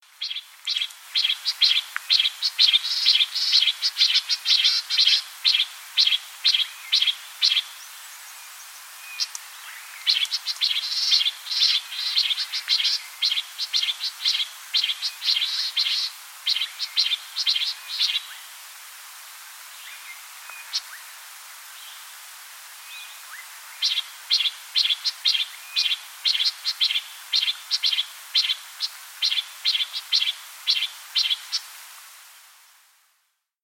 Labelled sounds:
Yellow-breasted Apalis (Apalis flavida)
- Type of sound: duet
- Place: Bathurst, Eastern Cape, South Africa
- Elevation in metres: 240
- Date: 2016-06-25 09:21